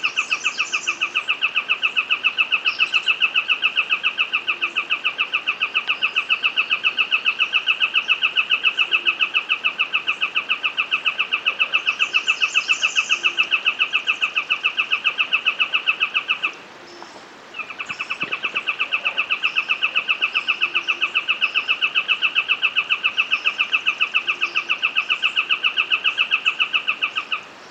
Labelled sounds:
Narino Tapaculo (Scytalopus vicinior)
- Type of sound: song